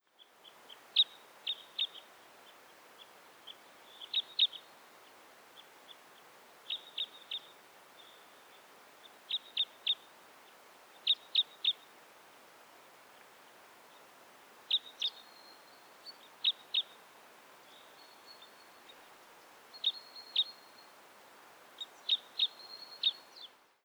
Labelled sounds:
Red Crossbill (Loxia curvirostra)
- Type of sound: flight call
- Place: Kaleste, Hiiumaa vald, Hiiu County, Estonia
- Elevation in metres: 30
- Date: 2022-05-14 12:30